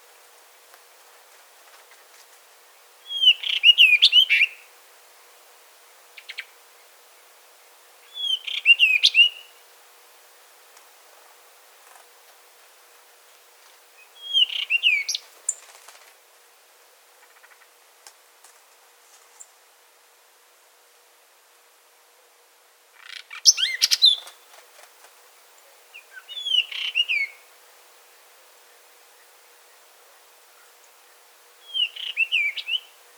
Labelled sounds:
Little Rock Thrush (Monticola rufocinereus)
- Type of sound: song